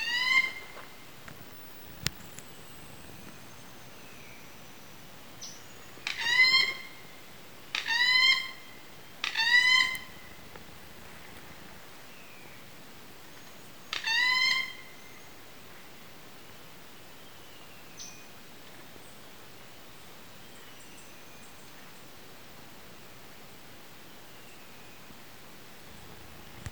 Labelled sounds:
Plate-billed Mountain Toucan (Andigena laminirostris)
- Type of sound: song